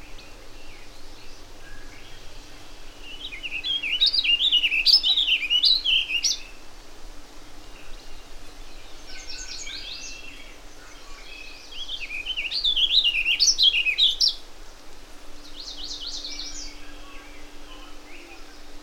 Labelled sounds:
Warbling Vireo (Vireo gilvus)
- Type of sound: song